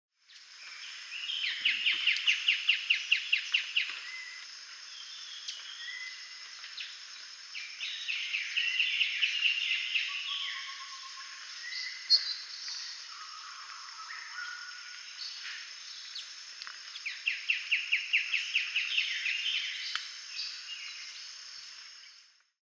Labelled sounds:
Rufous-crowned Babbler (Malacopteron magnum)
- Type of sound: call
- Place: Danum Valley, Sabah, Borneo, Malaysia
- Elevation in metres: 440
- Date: 2017-02-17 08:00